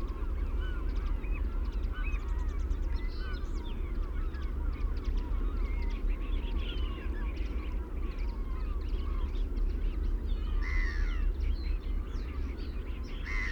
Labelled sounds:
Black-headed Gull (Chroicocephalus ridibundus)